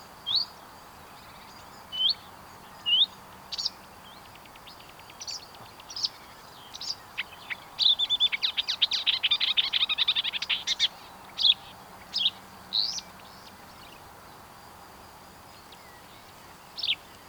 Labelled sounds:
Marsh Warbler (Acrocephalus palustris)
- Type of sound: song